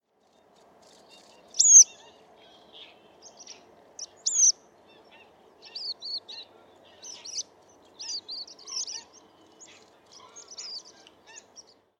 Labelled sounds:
Red-throated Pipit (Anthus cervinus)
- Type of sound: flight call
- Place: Degernäs, Umeå, Västerbottens län, Sweden
- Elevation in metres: 10
- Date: 2020-09-03 08:00